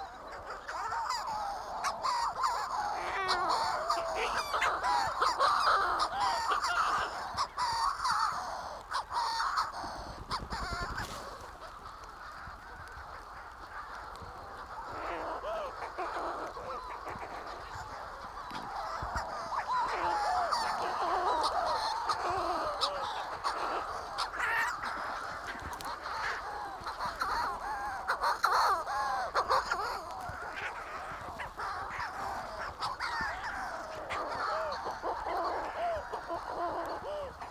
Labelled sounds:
Manx Shearwater (Puffinus puffinus)
- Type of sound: call